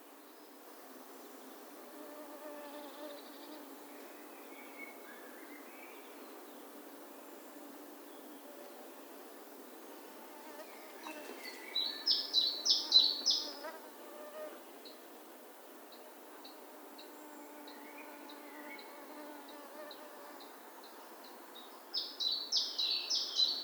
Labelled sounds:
Common Chiffchaff (Phylloscopus collybita)
- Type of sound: song